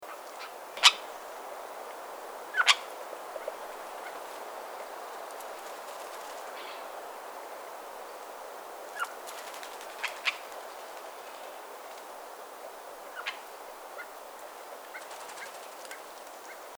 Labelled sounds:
Canada Jay (Perisoreus canadensis)
- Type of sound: call
- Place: Keenes Horse Camp/ Muddy Meadows Area, Skamania County, Washington, United States
- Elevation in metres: 1300
- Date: 2015-06-17 18:48
- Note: Same birds as XC269225